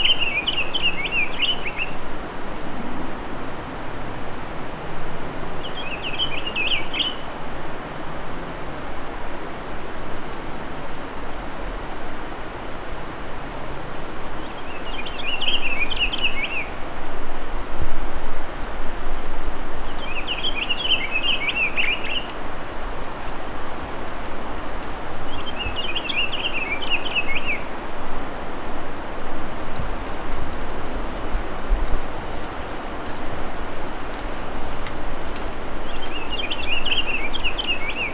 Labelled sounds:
Pine Grosbeak (Pinicola enucleator)
- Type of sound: song